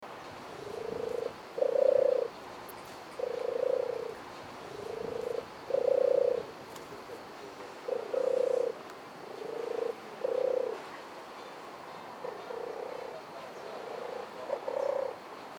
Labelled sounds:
European Turtle Dove (Streptopelia turtur)
- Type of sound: song
- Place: Campeggio Cala D'Ostia, Sardegna, Italy
- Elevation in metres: 10
- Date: 2018-08-07